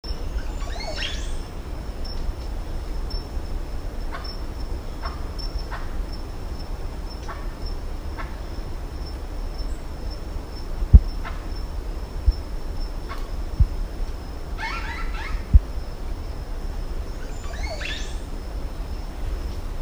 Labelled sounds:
Montezuma Oropendola (Psarocolius montezuma)
- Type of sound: call, song
- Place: University of Georgia, Costa Rica
- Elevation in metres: 1100
- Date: 2017-09-06 14:00